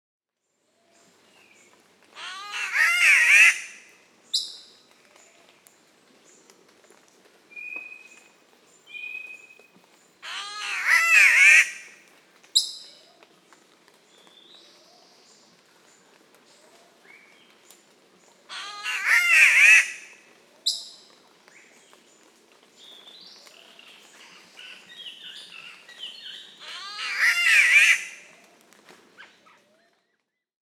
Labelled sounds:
Spotted Catbird (Ailuroedus maculosus)
- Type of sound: song
- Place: Mt Lewis, Atherton Tableland, Qld, Australia
- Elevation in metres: 1000
- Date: 2020-01-14 07:30